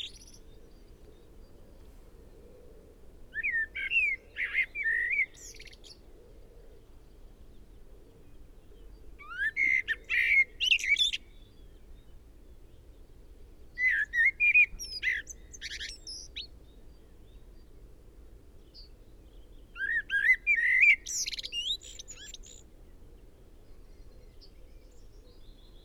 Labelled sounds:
Common Blackbird (Turdus merula)
- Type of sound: song